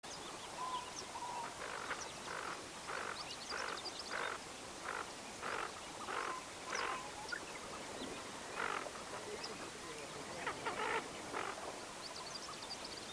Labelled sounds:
Tufted Duck (Aythya fuligula)
- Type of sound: call
- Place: Khasanskiy rayon, Primorskiy kray, Russian Federation
- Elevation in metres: 130
- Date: 2015-05-08 07:00